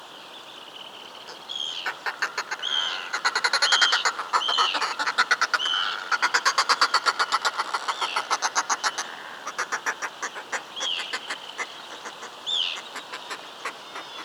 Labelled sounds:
Northern Fulmar (Fulmarus glacialis)
- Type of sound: call
- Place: Arnarstapi, Western Region, Iceland
- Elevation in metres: 10
- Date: 2018-07-14 11:00